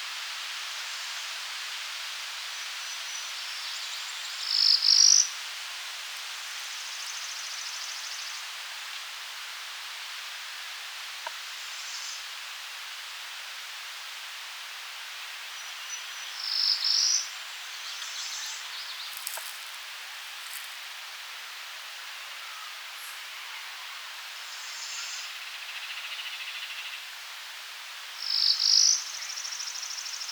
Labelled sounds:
Cerulean Warbler (Setophaga cerulea)
- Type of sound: song